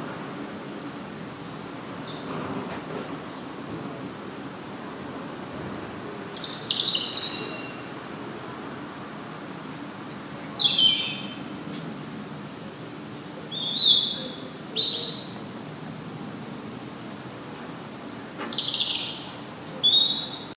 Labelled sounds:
European Robin (Erithacus rubecula)
- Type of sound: song